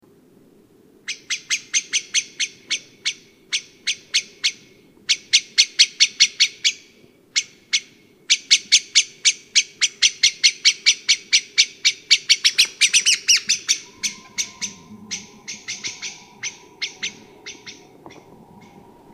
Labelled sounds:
Common Blackbird (Turdus merula)
- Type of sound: alarm call
- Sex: male
- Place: Noteć Forest, Wielkopolskie Voivodeship, Poland
- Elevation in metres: 60
- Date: 2014-02-23 18:00
- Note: Blackbird was alarmed about the presence of a boreal owl. You can hear the short call of a boreal owl between 14.2 and 14.3 second